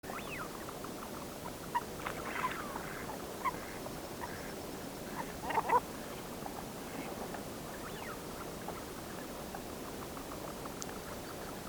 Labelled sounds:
Baikal Teal (Sibirionetta formosa)
- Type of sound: flight call
- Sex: male
- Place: Sibirtsevo, Chernigovskiy rayon, Primorskiy kray, Russian Federation
- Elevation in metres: 70
- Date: 2015-04-24 21:30